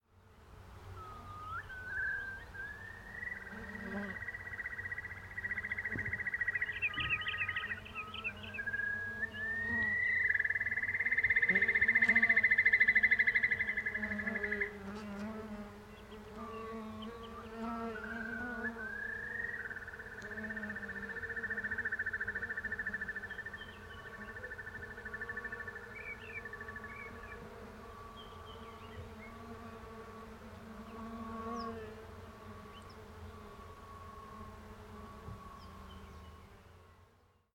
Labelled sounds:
Eurasian Whimbrel (Numenius phaeopus)
- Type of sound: song
- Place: Grundträsket. Lycksele Municipality, Västerbottens län, Sweden
- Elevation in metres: 550
- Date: 2019-06-12 22:30